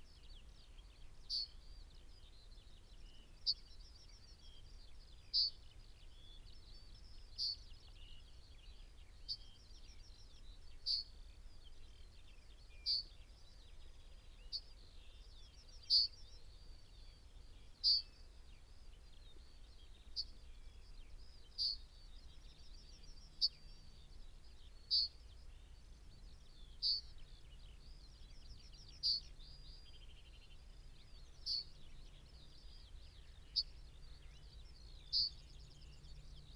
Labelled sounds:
Yellowhammer (Emberiza citrinella)
- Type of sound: call